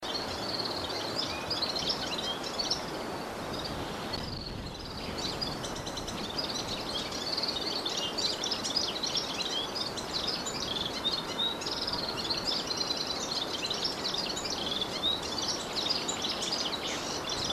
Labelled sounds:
Red-fronted Serin (Serinus pusillus)
- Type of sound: song
- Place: Parvar, Mahdishahr, Mazandaran Province, Iran
- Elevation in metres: 1900
- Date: 2019-05-02 10:00
- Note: Several birds are singing